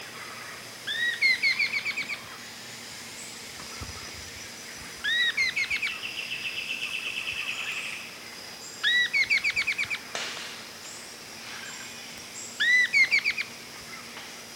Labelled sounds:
Imeri Warbling Antbird (Hypocnemis flavescens)
- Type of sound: call
- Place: El Pauji road, Bolivar, Venezuela
- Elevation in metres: 750
- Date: 2002-07-31 09:00
- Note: ID certainty 80%. (Archiv. tape 156 side B track 22 seq. B)